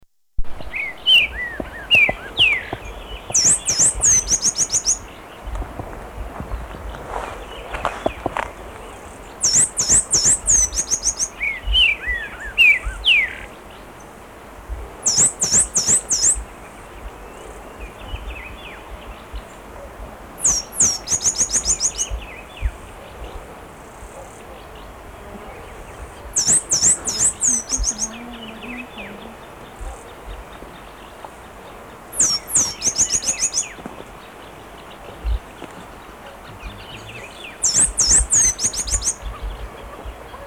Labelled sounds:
Black-capped Sparrow (Arremon abeillei)
- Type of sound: song
- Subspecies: nigriceps
- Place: Tamborapa, Cajamarca, Peru
- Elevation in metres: 810
- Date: 2002-06-06 12:00